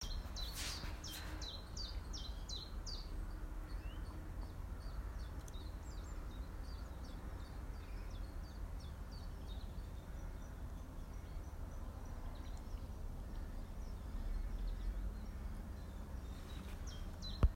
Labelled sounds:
Common Chiffchaff (Phylloscopus collybita)
- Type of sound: song
- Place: Damsbro Mose, Favrskov Municipality, Central Denmark Region, Denmark
- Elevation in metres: 30
- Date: 2020-03-23 07:30